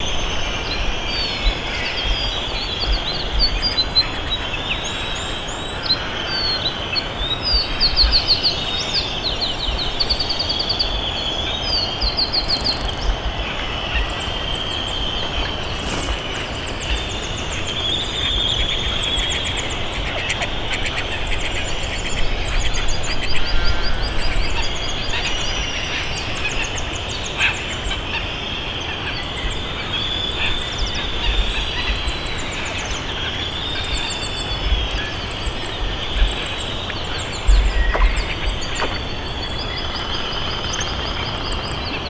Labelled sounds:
Atlantic Canary (Serinus canaria)
- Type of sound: call, song
- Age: adult
- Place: Brackish Seep, Sand Island, Midway Atoll, United States
- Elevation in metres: 10
- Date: 2022-04-03 12:00